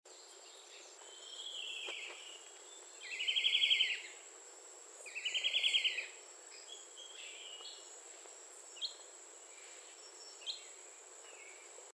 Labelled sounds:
Spotted Woodcreeper (Xiphorhynchus erythropygius)
- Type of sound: song
- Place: 17km NW Pedro Vicente Maldonado, Pichincha, Ecuador
- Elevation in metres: 300
- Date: 1997-07-12 08:50
- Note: Natural song with mixed flock